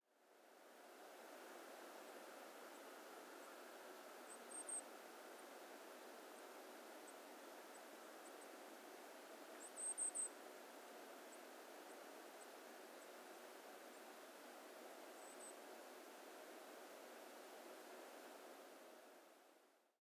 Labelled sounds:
Goldcrest (Regulus regulus)
- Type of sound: flight call, nocturnal flight call
- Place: Tychy Hetmańska (near Tychy), Tychy, śląskie, Poland
- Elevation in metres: 260
- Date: 2021-10-24 06:28
- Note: Nocturnal recording in the city, high pass filter 300 Hz 48 dB, amplified 5 dB, ZOOM H1n